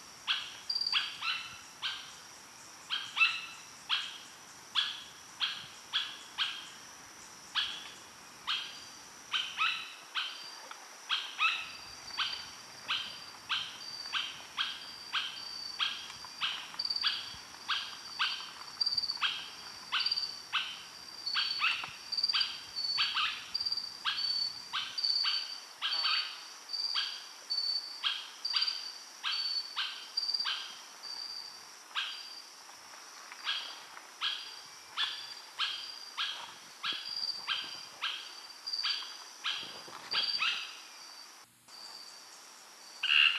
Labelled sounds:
Pernambuco Foliage-gleaner (Automolus lammi)